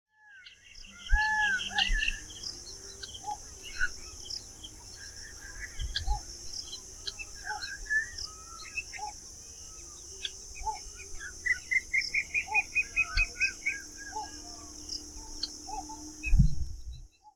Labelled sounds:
Yellow Bittern (Ixobrychus sinensis)
- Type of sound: call
- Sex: male
- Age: adult
- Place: Deva Vanta, Anand, Gujarat, India
- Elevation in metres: 30
- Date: 2021-06-19 18:30